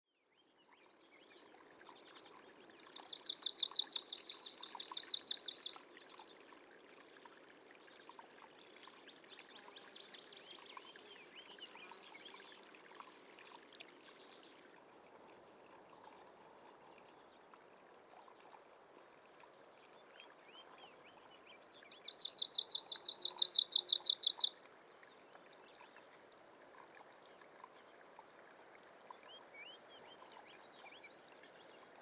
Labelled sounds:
Arctic Warbler (Phylloscopus borealis)
- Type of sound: song
- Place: Teller road, Nome, Alaska, United States
- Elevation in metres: 10
- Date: 2017-06-06 13:02